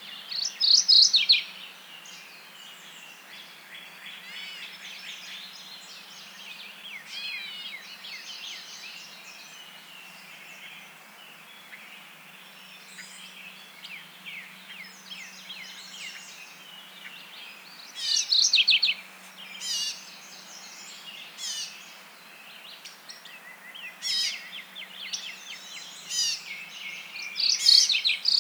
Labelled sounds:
Mourning Warbler (Geothlypis philadelphia)